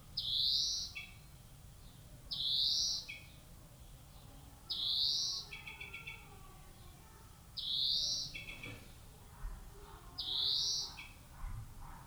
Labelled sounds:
European Greenfinch (Chloris chloris)
- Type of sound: song